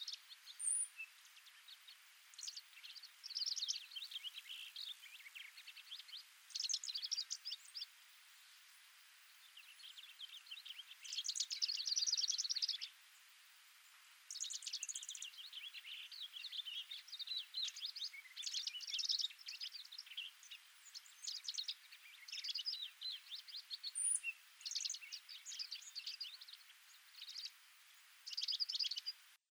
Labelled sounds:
Dark-eyed Junco (Junco hyemalis)
- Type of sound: song